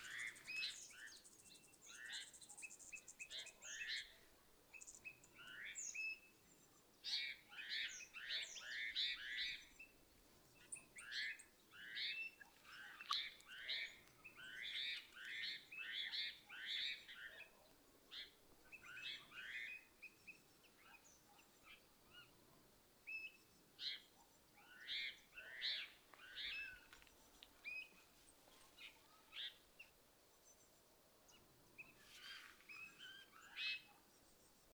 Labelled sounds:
Plain Laughingthrush (Pterorhinus davidi)
- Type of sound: call